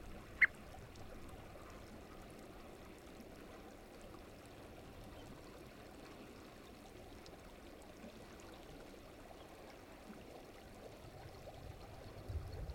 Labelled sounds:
Diademed Sandpiper-Plover (Phegornis mitchellii)
- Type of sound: call